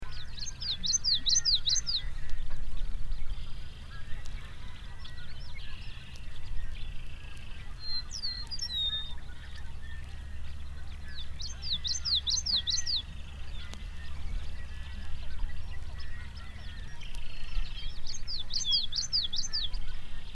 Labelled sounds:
Common Yellowthroat (Geothlypis trichas)
- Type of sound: song
- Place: Cheyenne Bottoms, Barton County, Kansas, United States
- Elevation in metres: 550
- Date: 2017-05-10 20:36
- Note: Song from bird in marshy mixed-grass field